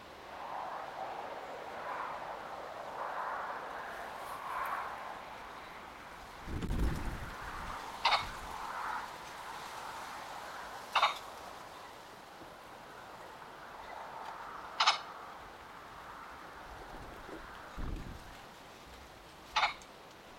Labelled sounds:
Common Pheasant (Phasianus colchicus)
- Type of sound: call